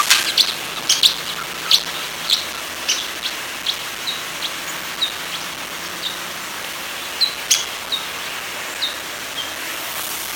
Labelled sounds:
Red Crossbill (Loxia curvirostra)
- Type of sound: call
- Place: Boetto Park, Wickenburg, Maricopa County, Arizona, United States
- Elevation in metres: 600
- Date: 2017-11-12 10:30